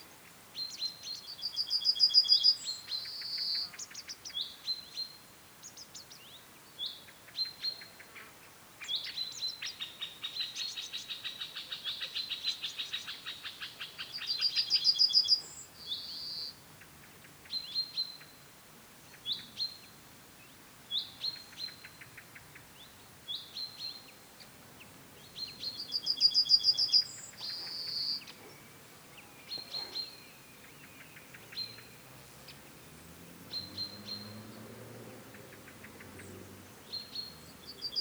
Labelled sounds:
Yellowhammer (Emberiza citrinella)
- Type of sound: song